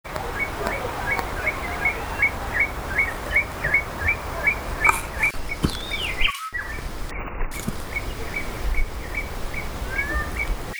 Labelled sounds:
Black-fronted Nunbird (Monasa nigrifrons)
- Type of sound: song
- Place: Mata do Estado, São Vicente Férrer, Pernambuco, Brazil
- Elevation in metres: 500
- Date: 2012-02-05 00:00
- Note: Not a great recording, but the species is rare in NE Brazil